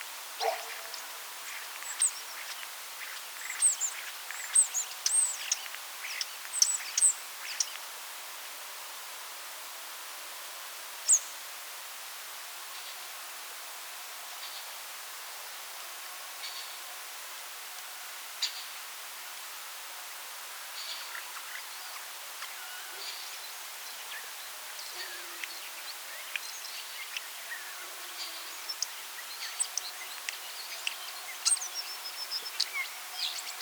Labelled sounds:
Common Starling (Sturnus vulgaris)
- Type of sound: song